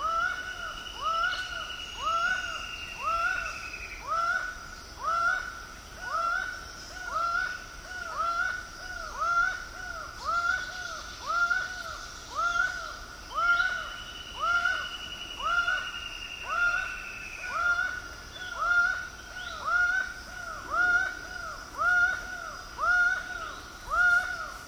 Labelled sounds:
Laughing Falcon (Herpetotheres cachinnans)
- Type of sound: song